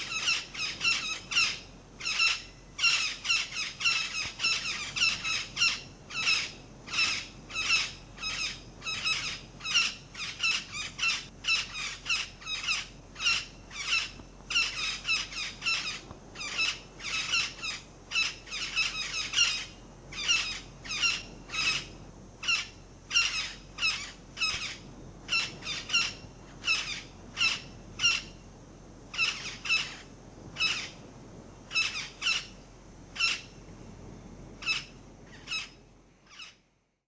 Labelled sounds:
Blue-naped Parrot (Tanygnathus lucionensis)
- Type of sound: call